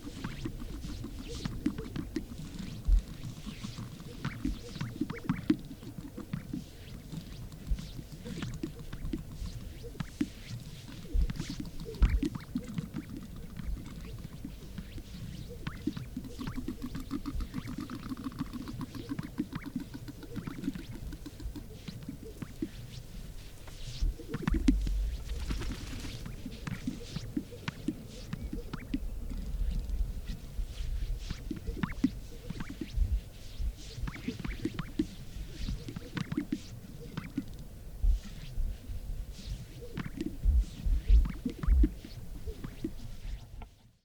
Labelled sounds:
Sage Grouse (Centrocercus urophasianus)